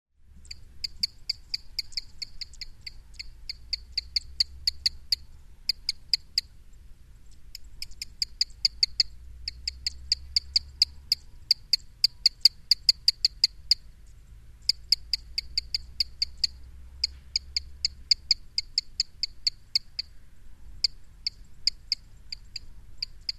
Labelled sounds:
Subdesert Brush Warbler (Nesillas lantzii)
- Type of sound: call
- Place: Tulear plains, Toliara, Madagascar
- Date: 2012-10-16 10:00